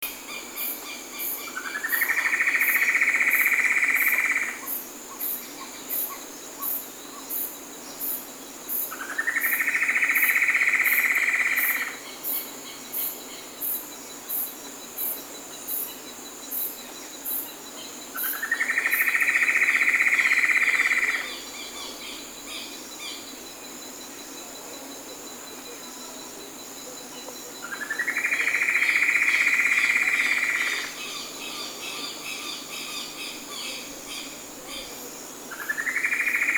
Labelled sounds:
Plumbeous Antbird (Myrmelastes hyperythrus)
- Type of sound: song
- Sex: male
- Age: adult
- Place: Purus River, Boca do Acre, State of Amazonas, Brazil
- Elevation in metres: 150
- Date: 2016-05-18 16:30
- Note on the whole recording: FCF01720 - Fonoteca Casa da Floresta